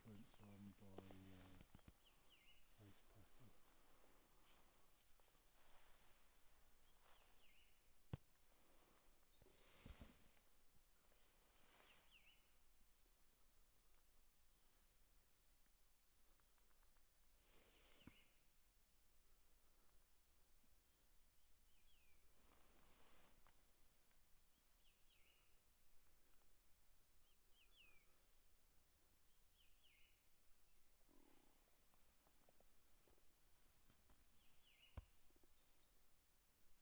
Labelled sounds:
Hodgson's Treecreeper (Certhia hodgsoni)
- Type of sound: song